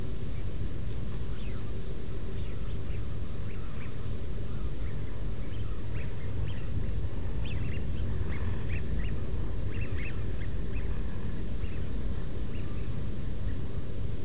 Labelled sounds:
Eurasian Wigeon (Mareca penelope)
- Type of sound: flight call, nocturnal flight call
- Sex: female, male
- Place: Great Britain (near Hunmanby), North Yorkshire, England, United Kingdom
- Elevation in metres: 60
- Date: 2020-01-26 03:09